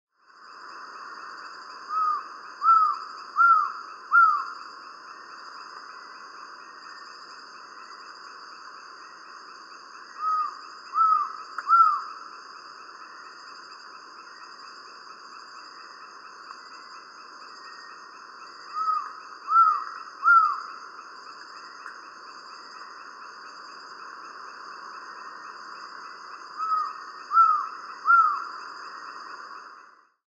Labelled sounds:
Black-throated Trogon (Trogon rufus)